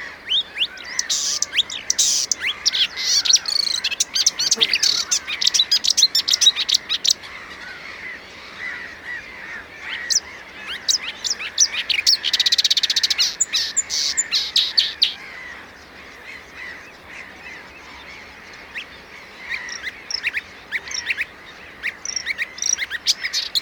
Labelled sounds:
Marsh Warbler (Acrocephalus palustris)
- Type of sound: song